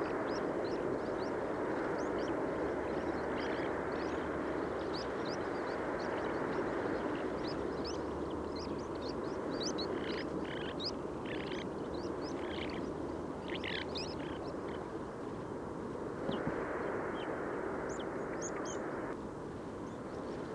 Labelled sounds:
Lapland Longspur (Calcarius lapponicus)
- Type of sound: flight call